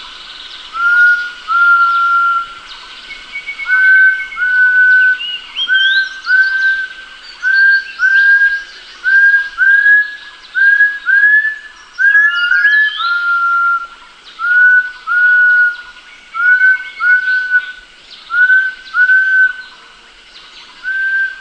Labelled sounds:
Rufous-throated Partridge (Arborophila rufogularis)
- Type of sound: song